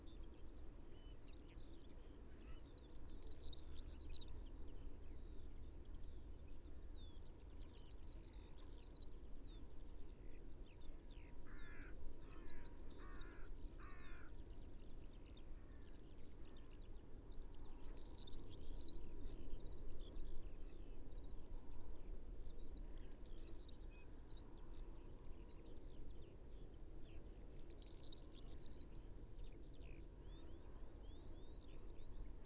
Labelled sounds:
Corn Bunting (Emberiza calandra)
- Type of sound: song
- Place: Ryedale District, (near West Lutton), North Yorkshire, England, United Kingdom
- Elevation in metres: 100
- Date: 2019-04-15 06:36